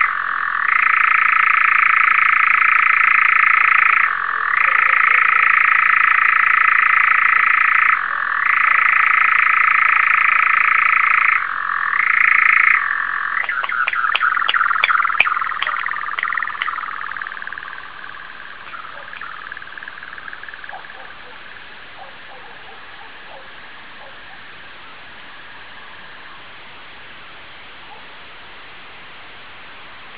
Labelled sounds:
European Nightjar (Caprimulgus europaeus)
- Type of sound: song